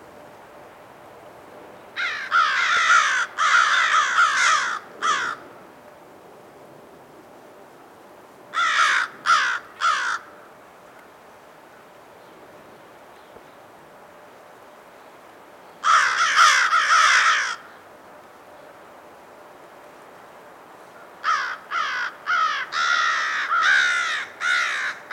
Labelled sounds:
American Crow (Corvus brachyrhynchos)
- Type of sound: call